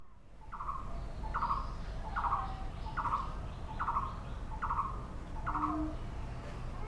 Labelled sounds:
Blue-throated Barbet (Psilopogon asiaticus)
- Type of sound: call
- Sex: male
- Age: adult
- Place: Musksudpur Upazila (near Tekerhat), Gopalganj District, Dhaka Division, Bangladesh
- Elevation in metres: 10
- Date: 2020-03-25 12:30